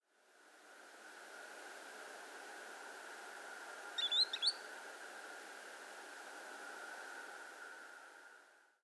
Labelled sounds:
Green Sandpiper (Tringa ochropus)
- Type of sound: flight call
- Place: Tychy Hetmańska (near Tychy), Tychy, śląskie, Poland
- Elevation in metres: 260
- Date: 2019-08-12 03:02
- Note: Nocturnal recording in the city, high pass filter 1600 Hz 6 dB, ZOOM H1